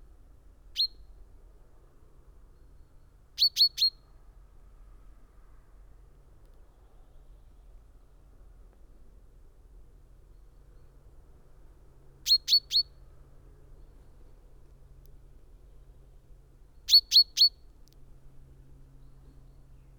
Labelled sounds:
Common Chaffinch (Fringilla coelebs)